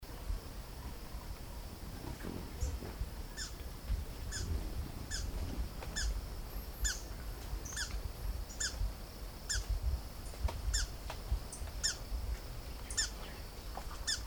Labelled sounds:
Brazilian Ruby (Clytolaema rubricauda)
- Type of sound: song
- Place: Parque Nacional Itatiaia (Hotel Simon), Rio de Janeiro, Brazil
- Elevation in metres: 1080
- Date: 2004-02-25